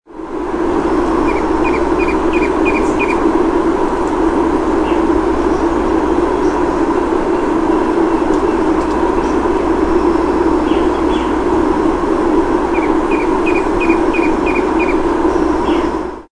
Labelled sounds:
Stripe-chested Antwren (Myrmotherula longicauda)
- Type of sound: song
- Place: below San Jose, Puno, Peru
- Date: 2011-05-24 10:45